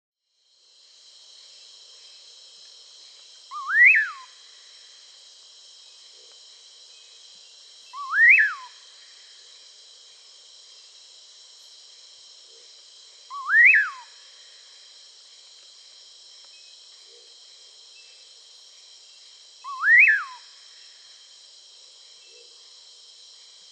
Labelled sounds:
Pauraque (Nyctidromus albicollis)